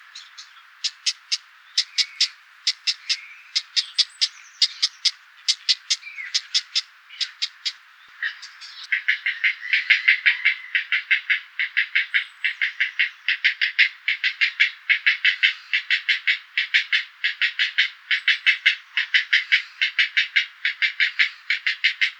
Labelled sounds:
Grey Heron (Ardea cinerea)
- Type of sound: begging call
- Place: Pineta della Feniglia, Ansedonia, Grosseto, Italy
- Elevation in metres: 0
- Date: 2012-03-16 17:00